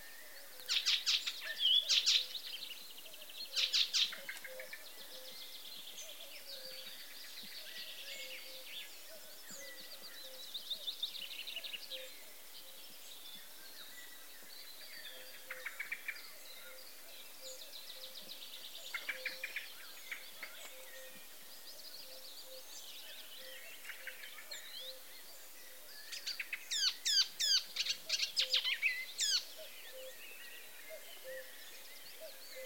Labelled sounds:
Icterine Warbler (Hippolais icterina)
- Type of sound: song